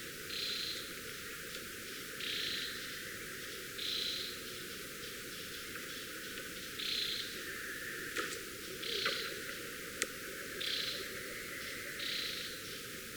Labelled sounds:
Cinnamon Bracken Warbler (Bradypterus cinnamomeus)
- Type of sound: call